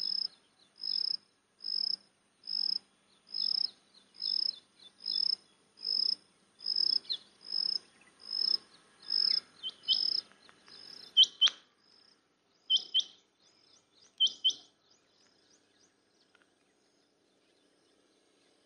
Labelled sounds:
Rain Quail (Coturnix coromandelica)
- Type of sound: call